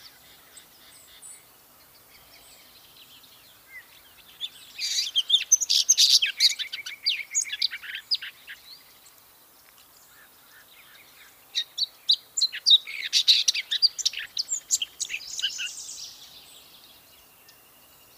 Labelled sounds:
Song Sparrow (Melospiza melodia)
- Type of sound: song